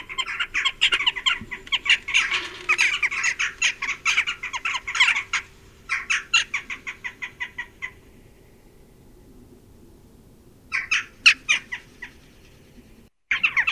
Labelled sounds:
Western Jackdaw (Coloeus monedula)
- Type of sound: call